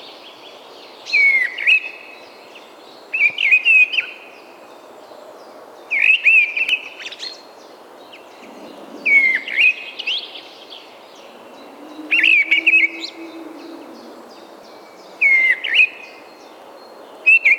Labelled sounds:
Mistle Thrush (Turdus viscivorus)
- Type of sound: song